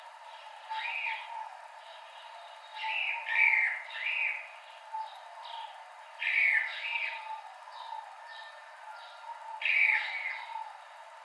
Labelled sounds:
Chalk-browed Mockingbird (Mimus saturninus)
- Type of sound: call
- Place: Aracati, Ceará, Brazil
- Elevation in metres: 50
- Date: 2019-01-30 09:30